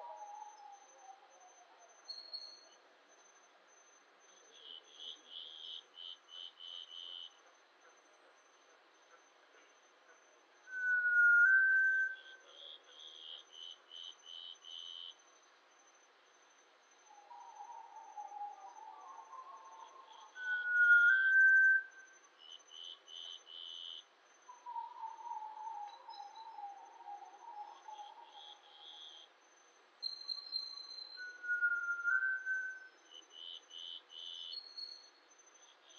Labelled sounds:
Sunbittern (Eurypyga helias)
- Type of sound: song